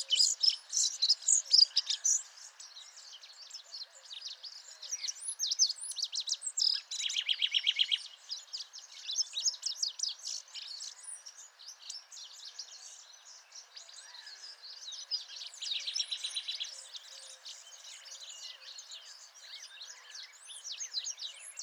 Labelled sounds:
Canyon Towhee (Melozone fusca)
- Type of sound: song